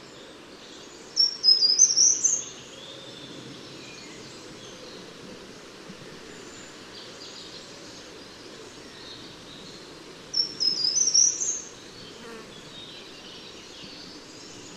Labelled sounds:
Short-toed Treecreeper (Certhia brachydactyla)
- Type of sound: song